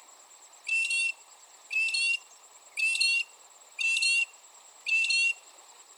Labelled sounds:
Magpie-lark (Grallina cyanoleuca)
- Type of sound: call
- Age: adult
- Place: Roebuck Plains, Shire of Broome, Western Australia, Australia
- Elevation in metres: 10
- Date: 2023-01-14 06:30
- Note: High pass filter to 1500 Hz